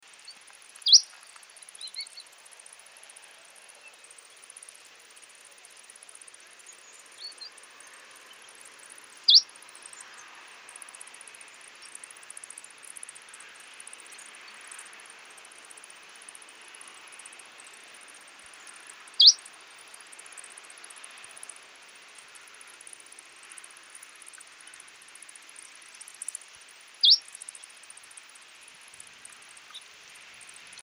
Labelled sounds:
Canary Islands Chiffchaff (Phylloscopus canariensis)
- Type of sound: call
- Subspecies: canariensis
- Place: Erjos, Tenerife, Canarias, Spain
- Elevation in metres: 1000
- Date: 2016-07-29